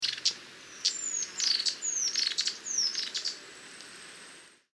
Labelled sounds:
Red-tailed Comet (Sappho sparganurus)